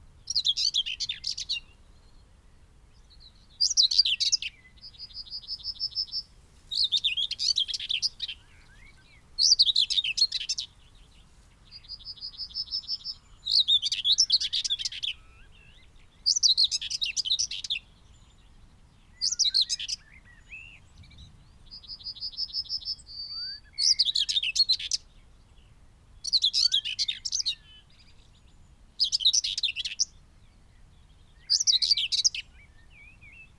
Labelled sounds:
Common Whitethroat (Curruca communis)
- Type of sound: song